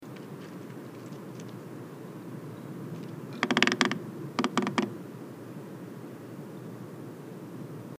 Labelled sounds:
Yellow-bellied Sapsucker (Sphyrapicus varius)
- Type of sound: drumming
- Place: Cummington, Hampshire Co., Massachusetts, United States
- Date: 2010-04-18 10:45